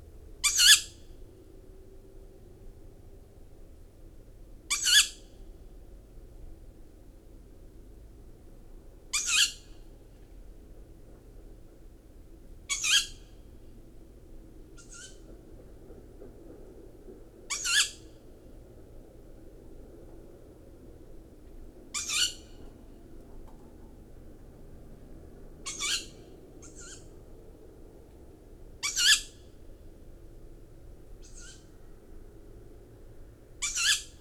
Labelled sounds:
Tawny Owl (Strix aluco)
- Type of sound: call